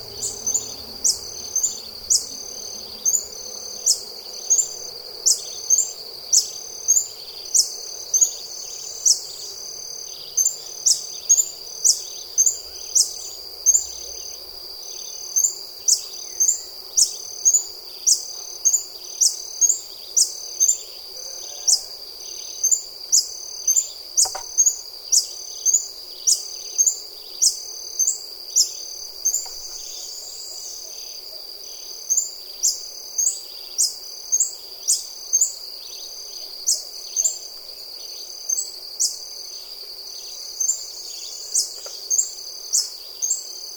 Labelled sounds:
Scale-throated Hermit (Phaethornis eurynome)
- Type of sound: song